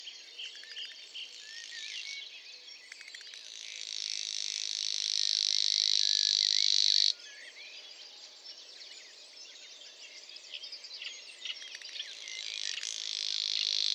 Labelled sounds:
Savi's Warbler (Locustella luscinioides)
- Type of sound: call, song
- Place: Gif-sur-Yvette, Essonne, Île-de-France, France
- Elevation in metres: 70
- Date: 2020-05-30 04:00